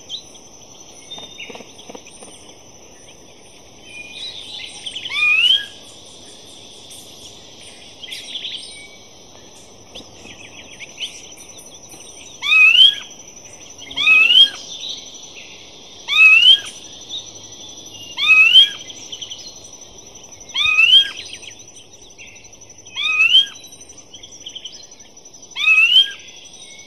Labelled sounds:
Ecuadorian Thrush (Turdus maculirostris)
- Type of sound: call